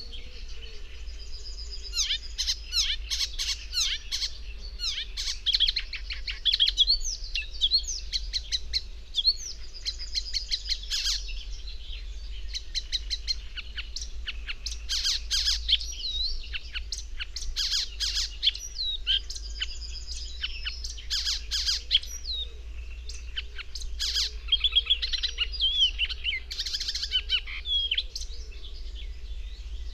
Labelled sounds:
Icterine Warbler (Hippolais icterina)
- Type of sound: song